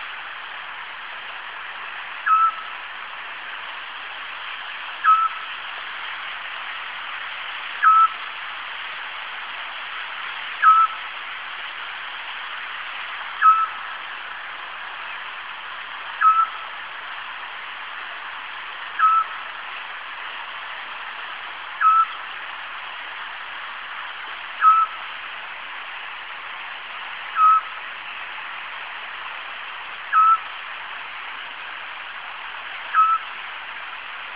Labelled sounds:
Eurasian Scops Owl (Otus scops)
- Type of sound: song